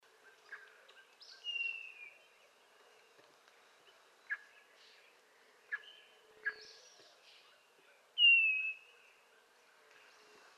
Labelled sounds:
Rufous-backed Thrush (Turdus rufopalliatus)
- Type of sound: call
- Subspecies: rufopalliatus
- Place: Cañón Cieneguilla, Alamos, Sonora, MX, Mexico
- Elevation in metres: 400
- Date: 2018-05-14 05:39
- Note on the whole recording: interval shortened at 0:46 by about four minutes; mostly high whistles, a few soft chup calls